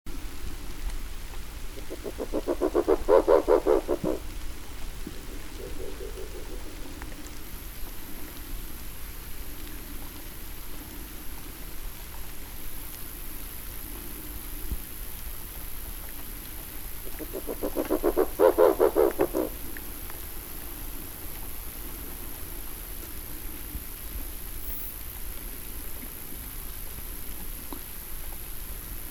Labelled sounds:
Rusty-barred Owl (Strix hylophila)
- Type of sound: song
- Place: Campos do Jordão, SP, Brazil
- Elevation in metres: 1700
- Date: 2002-04-02 18:58
- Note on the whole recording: Road above Horto Florestal - montane forest - 2 birds